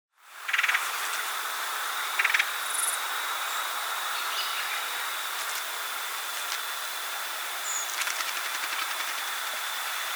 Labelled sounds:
Red-headed Woodpecker (Melanerpes erythrocephalus)
- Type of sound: call
- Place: Jewel Cave National Monument, Custer County, South Dakota, United States
- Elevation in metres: 1600
- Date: 2017-08-22 17:30